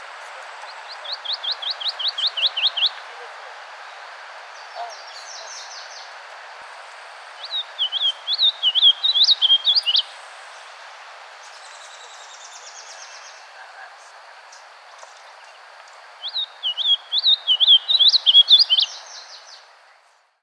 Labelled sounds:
Grey-crowned Yellowthroat (Geothlypis poliocephala)
- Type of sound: song
- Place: Monteverde Cloudforest Reserve, Costa Rica
- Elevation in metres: 1500
- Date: 2022-04-20 08:30